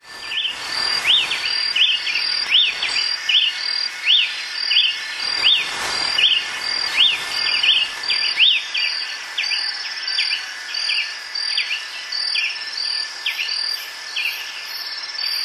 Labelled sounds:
Brazilian Tanager (Ramphocelus bresilia)
- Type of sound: dawn song, song
- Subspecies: dorsalis
- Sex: male
- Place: Estrada da Fazenda, Ubatuba, São Paulo, Brazil
- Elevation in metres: 10
- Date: 2018-12-31 05:50
- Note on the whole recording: Indivíduo macho oculto na vegetação, cantando na alvorada em borda de mata de restinga. Por ser um horário muito cedo e ainda estar muito escuro , foi impossível ter a visualização da ave. Vocalização natural , sem playback. O Canto desta espécie só é emitido pelo macho durante os primeiros minutos do amanhecer e somente no período reprodutivo